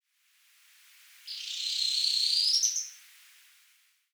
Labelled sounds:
Cream-winged Cinclodes (Cinclodes albiventris)
- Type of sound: call
- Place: Putre, Chile
- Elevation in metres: 3500
- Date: 2023-10-23 05:30